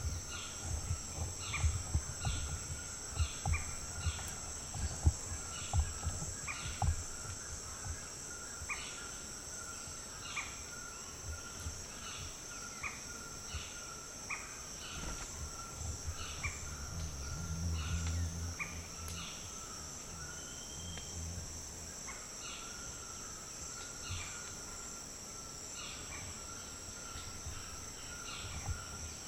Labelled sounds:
Spangled Cotinga (Cotinga cayana)